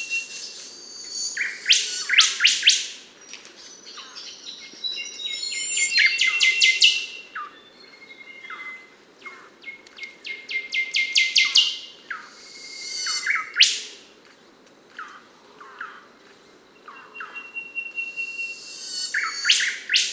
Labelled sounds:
Regent Whistler (Pachycephala schlegelii)
- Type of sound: song